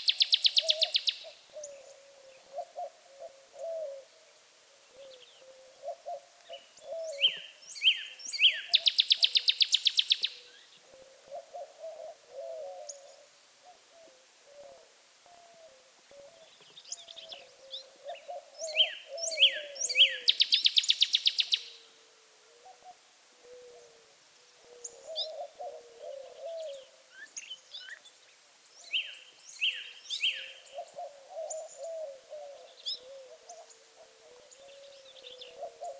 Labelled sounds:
Northern Cardinal (Cardinalis cardinalis)
- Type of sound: song